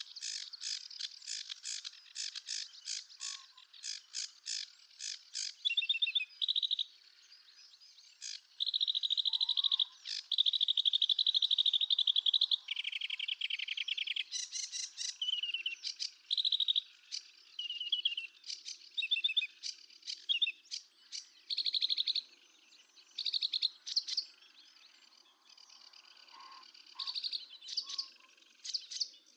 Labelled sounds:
Sedge Warbler (Acrocephalus schoenobaenus)
- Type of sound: song